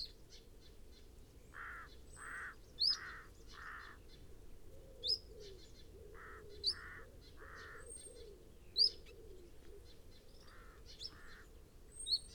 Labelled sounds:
Common Chiffchaff (Phylloscopus collybita)
- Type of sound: call